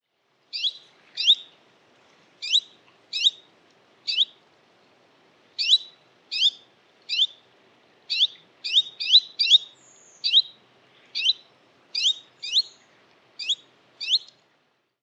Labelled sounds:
Common Chiffchaff (Phylloscopus collybita)
- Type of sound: call
- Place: Bådahällan, Umeå Municipality, Västerbotten County, Sweden
- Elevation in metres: 0
- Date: 2023-05-04 08:00